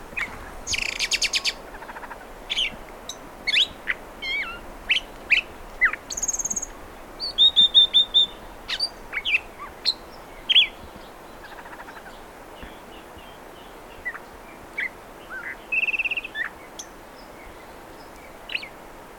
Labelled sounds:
Ocellated Thrasher (Toxostoma ocellatum)
- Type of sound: song
- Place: San Juan Chicomezúchil, San Juan Chicomezúchil, Oaxaca, Mexico
- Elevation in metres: 1700
- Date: 2019-01-12 10:35